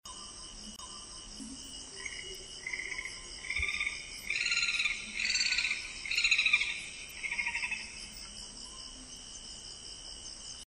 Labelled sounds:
Moluccan Masked Owl (Tyto sororcula)
- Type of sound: call
- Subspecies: cayelii
- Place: Bara Village, Buru, Moluccas, Indonesia
- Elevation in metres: 5
- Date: 2009-11-04 05:17
- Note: second type of call (possibly mate)